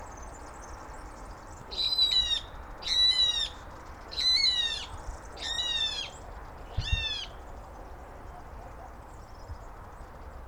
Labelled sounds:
Water Rail (Rallus aquaticus)
- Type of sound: call
- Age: adult
- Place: Ribeira do Almargem, Tavira, Faro, Portugal
- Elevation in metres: 0
- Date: 2020-04-03 08:30